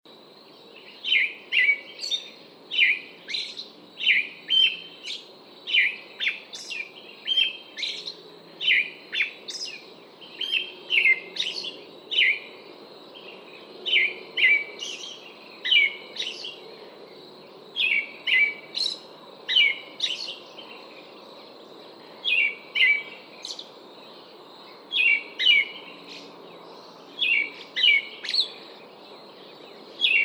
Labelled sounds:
American Robin (Turdus migratorius)
- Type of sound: song
- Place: Galt, Sacramento County, California, United States
- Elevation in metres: 10
- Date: 2018-05-27 05:04